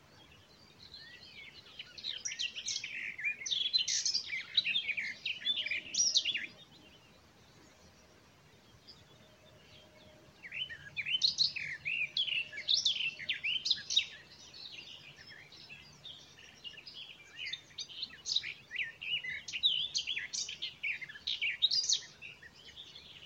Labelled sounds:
Garden Warbler (Sylvia borin)
- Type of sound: song